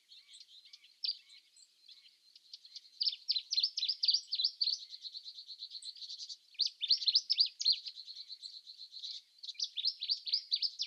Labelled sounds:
Dusky Warbler (Phylloscopus fuscatus)
- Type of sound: song